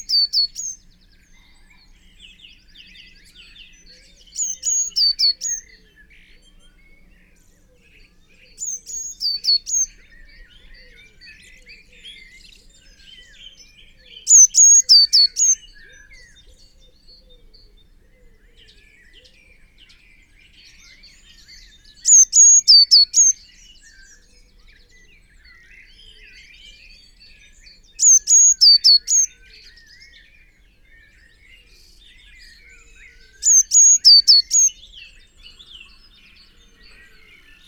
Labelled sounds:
Eurasian Blue Tit (Cyanistes caeruleus)
- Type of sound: song